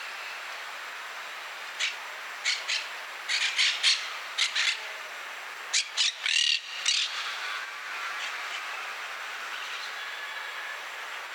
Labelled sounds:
Monk Parakeet (Myiopsitta monachus)
- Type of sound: flight call
- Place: Plaça Vila VNG - Catalunya, Spain
- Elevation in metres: 20
- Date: 2021-09-29 20:18